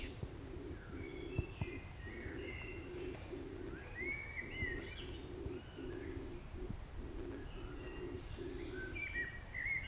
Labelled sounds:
Bolle's Pigeon (Columba bollii)
- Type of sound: song
- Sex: male
- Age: adult
- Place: Laurisilva (Erjos), Santa Cruz de Tenerife, Canarias, Spain
- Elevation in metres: 1000
- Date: 2023-02-20 18:00